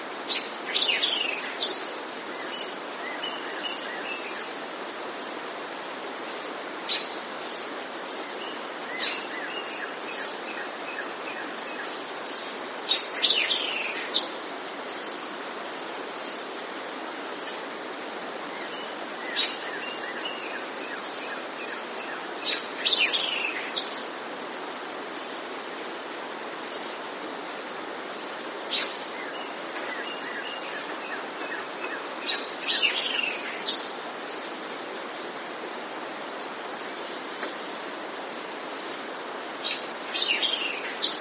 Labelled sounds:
White-eyed Vireo (Vireo griseus)
- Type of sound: song
- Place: Knoxville, Knox County, Tennessee, United States
- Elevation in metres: 240
- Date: 2015-07-23 08:30